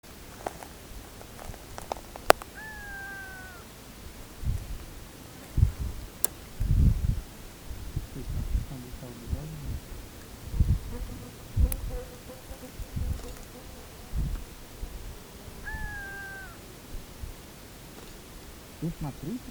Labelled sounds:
Long-legged Buzzard (Buteo rufinus)
- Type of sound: flight call
- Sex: female
- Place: Priyutnoye, Priyutnenskiy rayon, Respublika Kalmykiya, Russian Federation
- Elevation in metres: 20
- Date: 2017-04-16 08:00